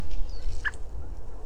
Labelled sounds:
White-backed Woodpecker (Dendrocopos leucotos)
- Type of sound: call
- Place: Ulaanbaatar, Xan-Uul, Ulaanbaatar, Mongolia
- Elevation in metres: 1500
- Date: 2023-06-02 17:52